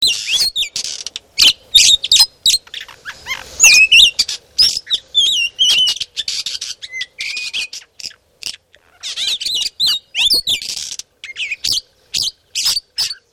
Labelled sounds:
Mocking Cliff Chat (Thamnolaea cinnamomeiventris)
- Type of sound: song
- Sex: male
- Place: Luiperdskloof Game Lodge, South Africa
- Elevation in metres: 1390
- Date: 2020-08-13 07:00
- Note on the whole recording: 2 male birds engaging in a song duel with a female close by (1- 2m away). Singing from an acacia tree - the tree was 5m high and the birds were approx 4m up - and less than 1m apart at all times, (perhaps as close as 40cm at times). Recording was started just as they started singing (missing no more than 20 seconds) the song duel continued unabated for more than 7 minutes with both birds engaging in characteristic behaviour of cocking tail and then lowering it more slowly - this was done continuously by both singing males and every now and then by the female as well. Towards the end of the recording the birds started physical fighting and tumbled in stages out of the tree. From 7:24 the sound of rapidly beating wings as the birds tumbled down from the tree onto the ground. At 7:32.50 the soft thump as they hit the ground can be clearly heard. Further fighting ensued on the ground before one bird appeared to chase the other off. Songs included mimicry of other species